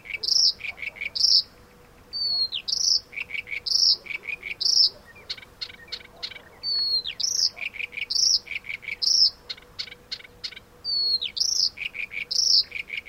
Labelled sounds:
Blyth's Reed Warbler (Acrocephalus dumetorum)
- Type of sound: song